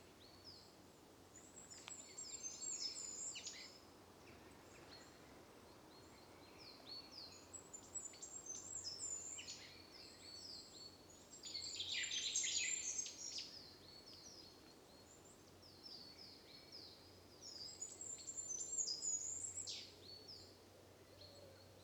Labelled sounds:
Common Chaffinch (Fringilla coelebs)
- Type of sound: call